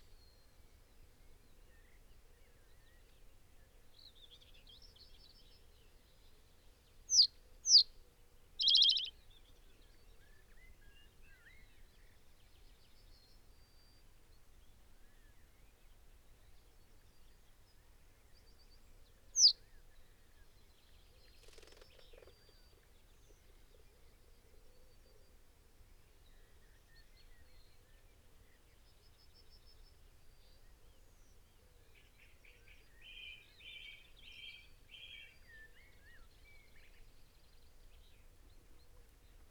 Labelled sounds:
Common Reed Bunting (Emberiza schoeniclus)
- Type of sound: song